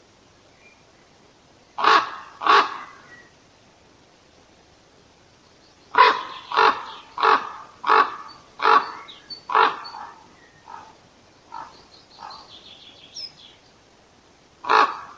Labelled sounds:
Northern Raven (Corvus corax)
- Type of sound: call